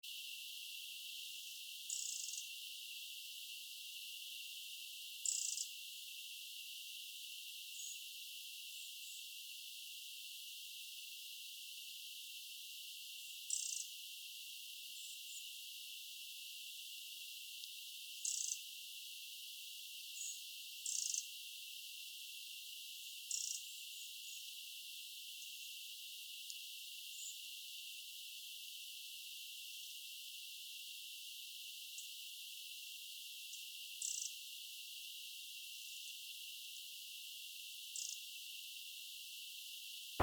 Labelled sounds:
Mistle Thrush (Turdus viscivorus)
- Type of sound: call
- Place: Elbrusskiy rayon, Kabardino-Balkarskaya Republits, Russian Federation
- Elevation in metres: 1500
- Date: 2016-10-13 10:00